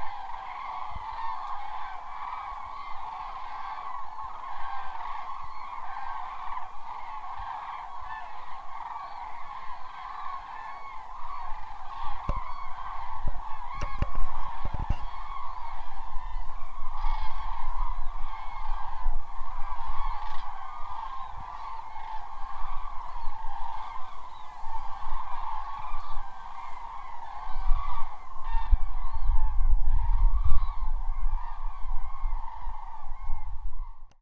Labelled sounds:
Common Crane (Grus grus)
- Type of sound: call